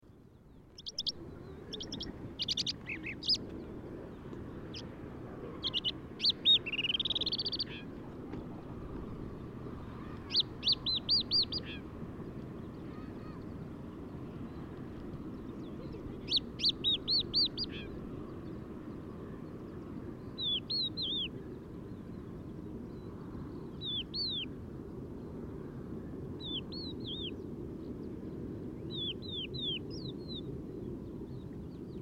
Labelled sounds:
Rufous-capped Lark (Calandrella eremica)
- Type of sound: song
- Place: Al Habala, Ohd Rofida, Aseer Province, Saudi Arabia
- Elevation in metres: 2400
- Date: 2022-08-17 16:00